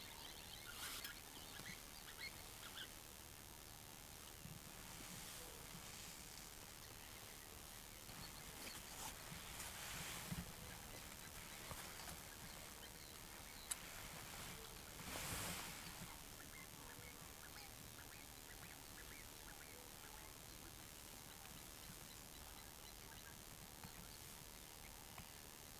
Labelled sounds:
Spur-winged Goose (Plectropterus gambensis)
- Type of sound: flight call
- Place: Kalabo, Western Province, Zambia
- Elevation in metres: 1000
- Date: 2022-05-19 07:00